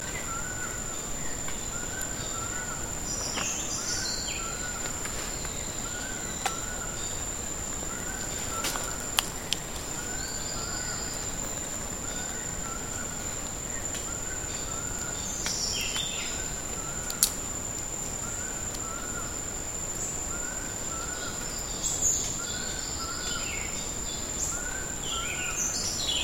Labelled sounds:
Laughing Falcon (Herpetotheres cachinnans)
- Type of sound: call
- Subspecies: cachinnans
- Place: Paragominas, PA, Brazil, Bacia 423
- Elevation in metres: 423
- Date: 2010-09-29 06:29